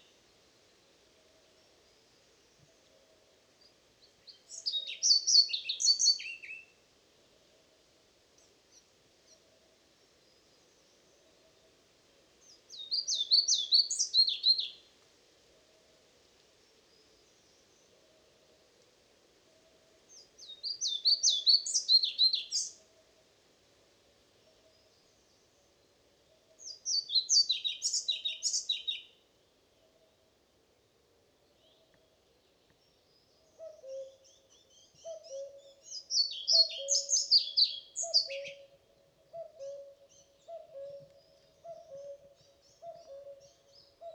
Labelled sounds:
European Pied Flycatcher (Ficedula hypoleuca)
- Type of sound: song